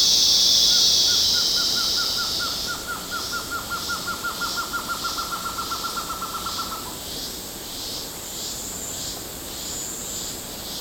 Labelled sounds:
White-tailed Trogon (Trogon chionurus)
- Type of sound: song